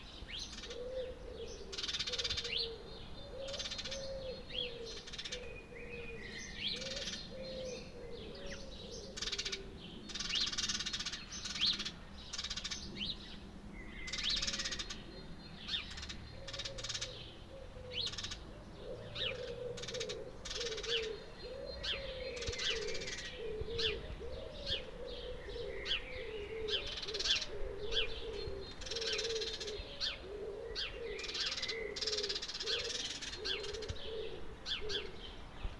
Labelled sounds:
House Sparrow (Passer domesticus)